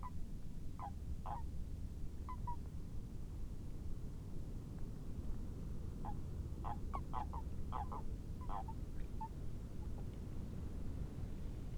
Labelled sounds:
Common Toad (Bufo bufo)
- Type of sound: advertisement call